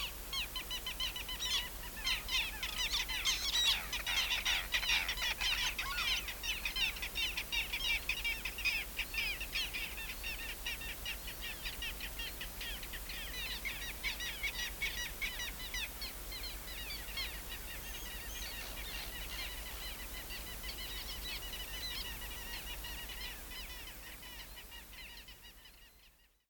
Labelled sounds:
Little Gull (Hydrocoloeus minutus)